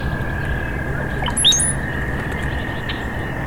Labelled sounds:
Brown-headed Cowbird (Molothrus ater)
- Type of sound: song
- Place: Michigan, Lake Erie Metropark, United States
- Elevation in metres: 175
- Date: 2007-04-24
- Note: American Toads also in background